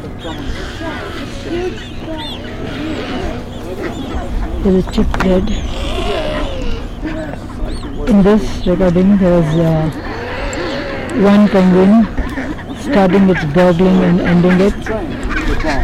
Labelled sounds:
Chinstrap Penguin (Pygoscelis antarcticus)